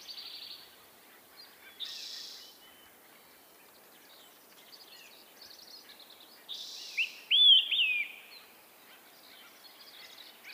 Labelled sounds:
Olive-sided Flycatcher (Contopus cooperi)
- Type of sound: song